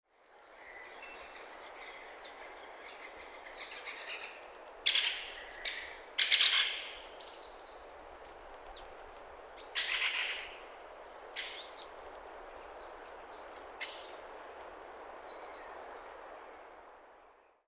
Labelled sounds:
Great Spotted Woodpecker (Dendrocopos major)
- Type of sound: call, aggression call
- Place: Gmina Iłowo-Osada (near Iłowo-Osada), Działdowo County, Warmian-Masurian Voivodeship, Poland
- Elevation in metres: 150
- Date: 2016-03-27 11:00